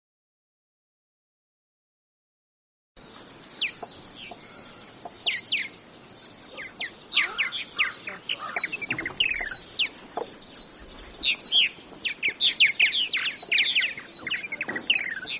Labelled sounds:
Purple Martin (Progne subis)
- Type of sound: call
- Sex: female, male
- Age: adult
- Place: Ellington (near Gerry), Chautauqua County, New York, United States
- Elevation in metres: 460
- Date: 2020-07-04 07:00
- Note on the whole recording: Normalized to -3db. High Pass filter at 250hz. Background Species: American Crow, House Sparrow, Northern Cardinal